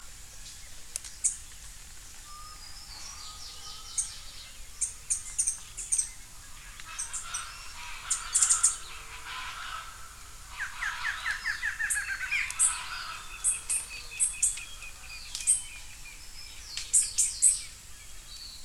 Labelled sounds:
Hooded Tanager (Nemosia pileata)
- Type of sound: call
- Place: Pantanal, Pixaim area, Mato Grosso, Brazil
- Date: 2005-07-30 07:15
- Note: ID certainty 90%. (Archiv. tape 378 side A track 13 seq. A)